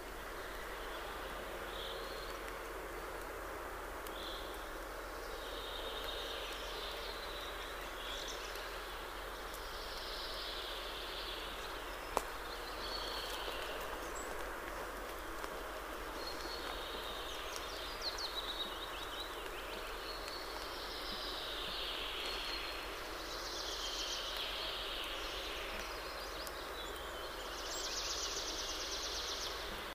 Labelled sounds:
European Crested Tit (Lophophanes cristatus)